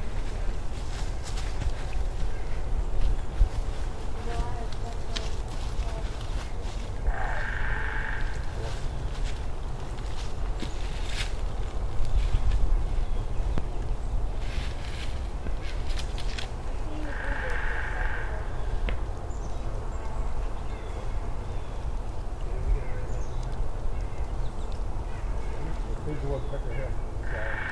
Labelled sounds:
Hairy Woodpecker (Leuconotopicus villosus)
- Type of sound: drumming